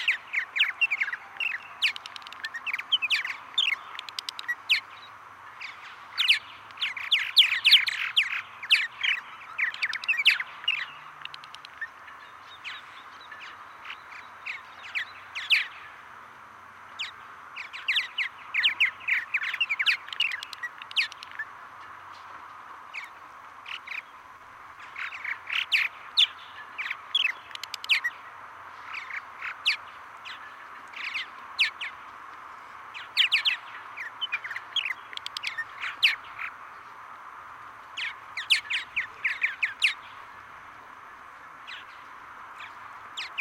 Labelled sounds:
Purple Martin (Progne subis)